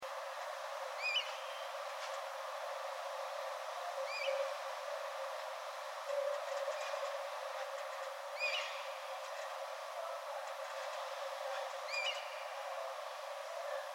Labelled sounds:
Eurasian Stone-curlew (Burhinus oedicnemus)
- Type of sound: nocturnal flight call
- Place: Premià de Mar, Spain
- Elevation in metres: 0
- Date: 2020-11-01 23:30